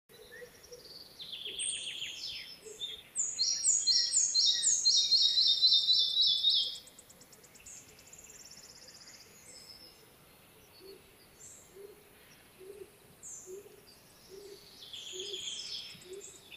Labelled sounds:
Red-breasted Flycatcher (Ficedula parva)
- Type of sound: song
- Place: Brandenburg (near Schlaubetal), Brandenburg, Germany
- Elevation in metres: 90
- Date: 2017-06-02 05:50